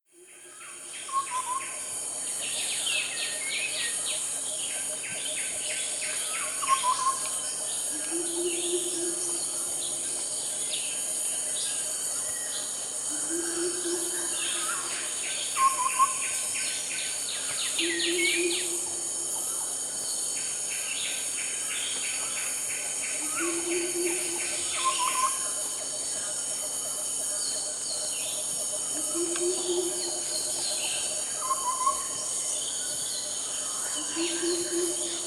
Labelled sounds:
Sunda Scimitar Babbler (Pomatorhinus bornensis)
- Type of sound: song
- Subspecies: occidentalis
- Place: Taman Negara National Park, Malaysia
- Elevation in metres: 110
- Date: 1988-03-07 10:30